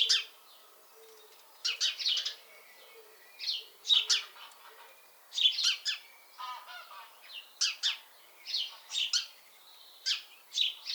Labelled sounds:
House Sparrow (Passer domesticus)
- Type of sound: song